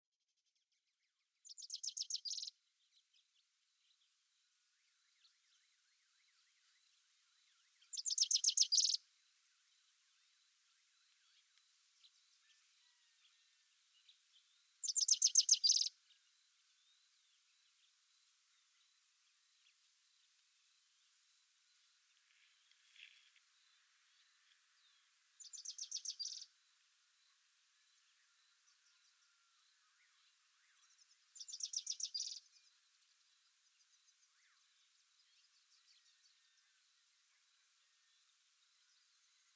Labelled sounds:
Rufous-crowned Sparrow (Aimophila ruficeps)
- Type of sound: song
- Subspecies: australis
- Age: adult
- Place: Monte Albán, Santa Cruz Xoxocotlán, Oaxaca, Mexico
- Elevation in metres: 1900
- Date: 2013-08-12 15:02